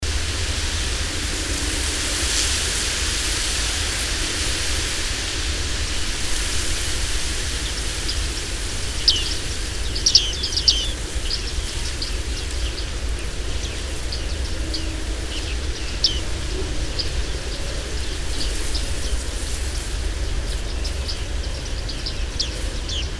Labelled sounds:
Bearded Reedling (Panurus biarmicus)
- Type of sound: call
- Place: Suffolk Coastal District (near Saxmundham), Suffolk, England, United Kingdom
- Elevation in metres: 0
- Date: 2012-09-12 08:25